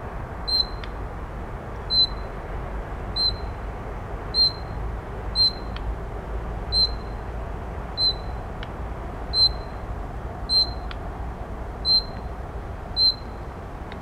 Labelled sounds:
Thrush Nightingale (Luscinia luscinia)
- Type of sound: alarm call